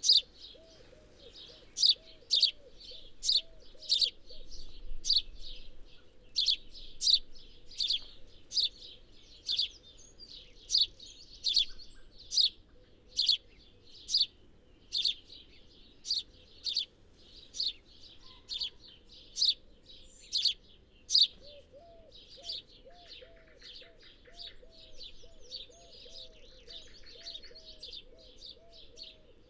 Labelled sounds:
House Sparrow (Passer domesticus)
- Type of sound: song